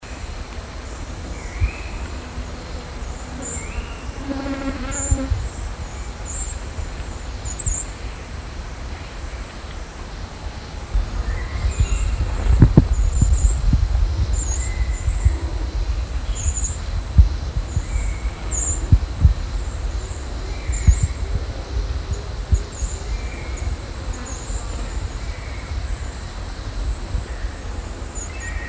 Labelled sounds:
Finsch's Pygmy Parrot (Micropsitta finschii)
- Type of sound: call
- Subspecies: aolae
- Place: Mt Austen, Guadalcanal, Solomon Islands
- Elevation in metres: 360
- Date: 2006-11-19 10:30
- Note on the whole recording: Tape ref. B 202-204, 215-219, 229-237